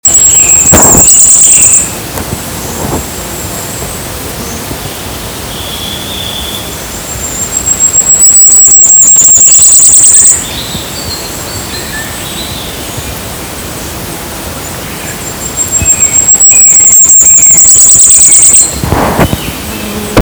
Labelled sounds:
Common Firecrest (Regulus ignicapilla)
- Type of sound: song
- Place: Fagersta Municipality, Västmanlands län, Sweden
- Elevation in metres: 150
- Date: 2020-06-14 11:00